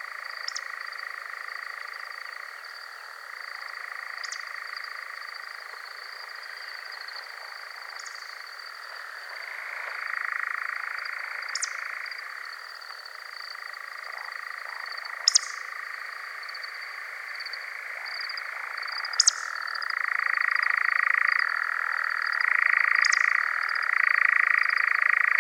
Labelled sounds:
Eurasian Woodcock (Scolopax rusticola)